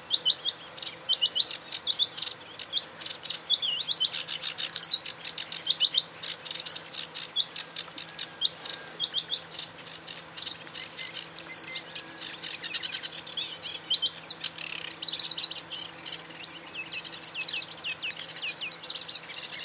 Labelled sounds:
Sedge Warbler (Acrocephalus schoenobaenus)
- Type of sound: song